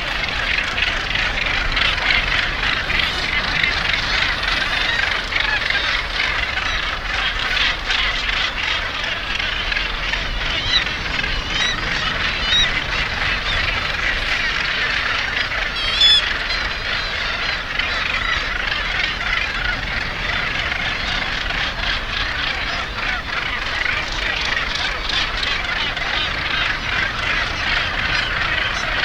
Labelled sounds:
Northern Gannet (Morus bassanus)